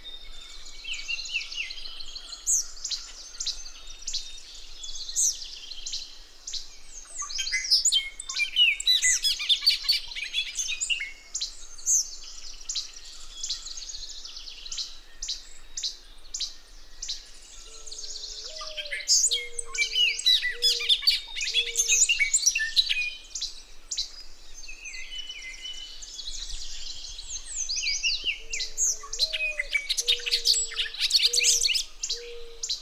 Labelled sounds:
Bobolink (Dolichonyx oryzivorus)
- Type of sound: song